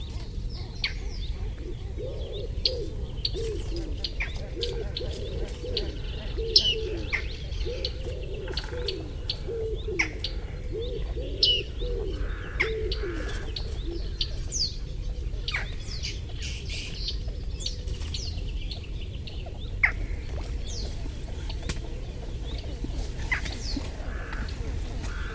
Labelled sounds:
Bearded Reedling (Panurus biarmicus)
- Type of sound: call
- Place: Häcklebergsviken, Trögden, Uppsala län, Sweden
- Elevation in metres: 0
- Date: 2017-05-05 04:01
- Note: SNR 45dB(ISO/ITU)